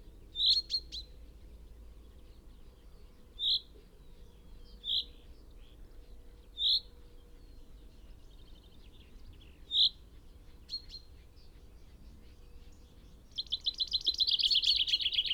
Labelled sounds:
Common Chaffinch (Fringilla coelebs)